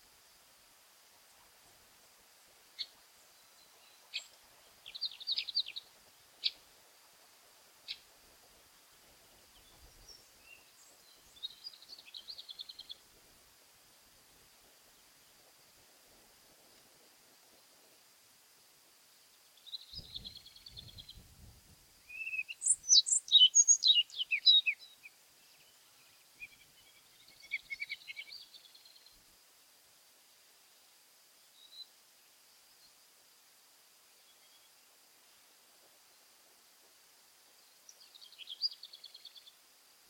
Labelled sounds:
Semicollared Flycatcher (Ficedula semitorquata)
- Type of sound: song